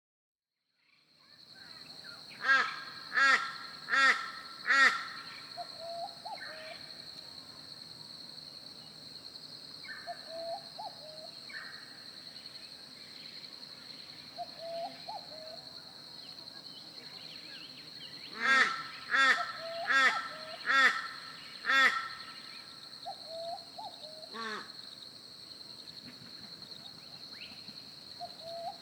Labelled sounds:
Torresian Crow (Corvus orru)
- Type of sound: call
- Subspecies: cecilae
- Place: Artemis Station, Queensland, Australia
- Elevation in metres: 110
- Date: 2018-08-28 17:30